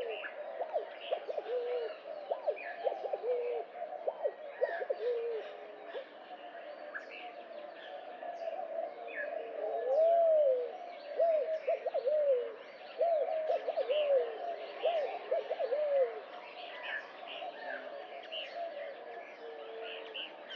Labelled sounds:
Red-billed Pigeon (Patagioenas flavirostris)